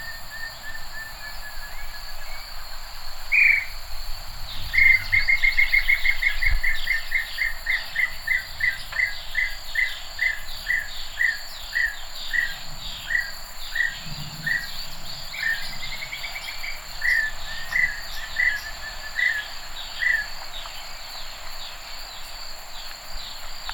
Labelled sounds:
Lesser Ground Cuckoo (Morococcyx erythropygus)
- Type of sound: song
- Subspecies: erythropygus
- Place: Mapastepec MW road, Chiapas, Mexico
- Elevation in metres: 40
- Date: 2007-06-12 10:00